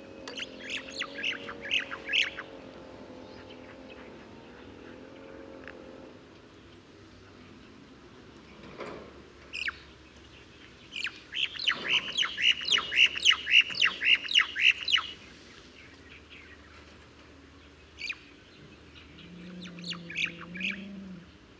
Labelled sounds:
Crested Myna (Acridotheres cristatellus)
- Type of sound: call